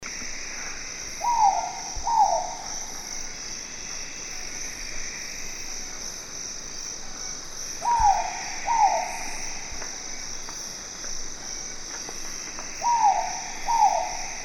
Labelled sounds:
Papuan Boobook (Ninox theomacha)
- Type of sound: song
- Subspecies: theomacha
- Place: Keki Lodge area, Madang Province, Papua New Guinea
- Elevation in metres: 850
- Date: 2015-07-30 05:42